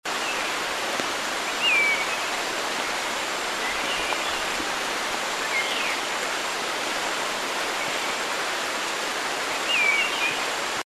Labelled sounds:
Long-billed Cuckoo (Chrysococcyx megarhynchus)
- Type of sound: song
- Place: Kiunga Boys Town Road, Papua New Guinea
- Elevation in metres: 50